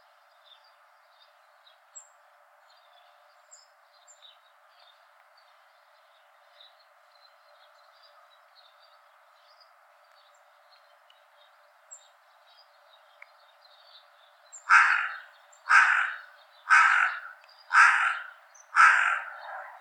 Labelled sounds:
Carrion Crow (Corvus corone)
- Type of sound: call